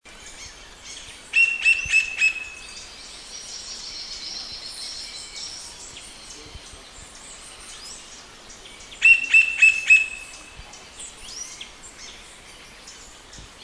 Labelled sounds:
Ochre-backed Woodpecker (Celeus ochraceus)
- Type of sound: call
- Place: Serra de Baturité, Ceará, Brazil
- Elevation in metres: 850
- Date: 2006-10-29 13:30